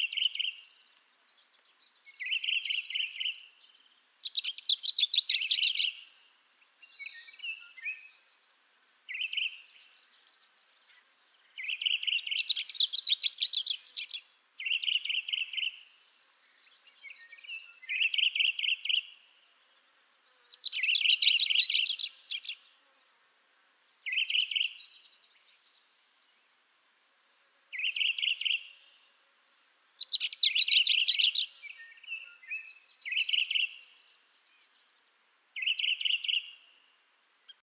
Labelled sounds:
Crissal Thrasher (Toxostoma crissale)
- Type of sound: call